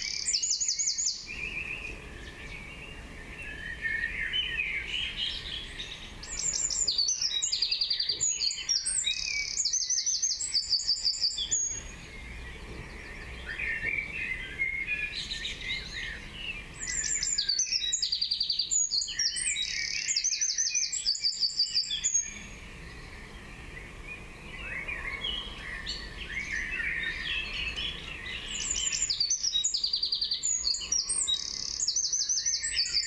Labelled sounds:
Eurasian Wren (Troglodytes troglodytes)
- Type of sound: song